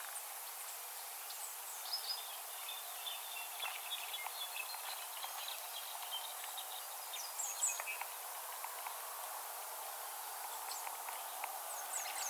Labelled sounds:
Red Warbler (Cardellina rubra)
- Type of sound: call, song
- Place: La Cumbre, Cerro San Felipe, Oaxaca, Mexico
- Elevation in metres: 2740
- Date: 2000-03-17 07:45
- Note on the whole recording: Natural song from two individuals, also high 'tseeEEee' calls. About 2-5 m up in semi-humid pine-oak forest